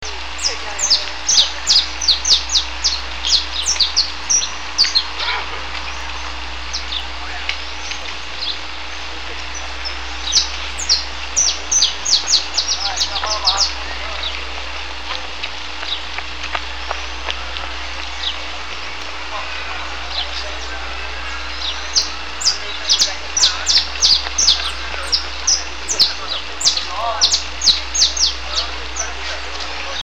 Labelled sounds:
Saffron Finch (Sicalis flaveola)
- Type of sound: song
- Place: Praça da Jaqueira, Recife, Pernambuco, Brazil
- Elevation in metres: 0
- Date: 2006-10-22 8:30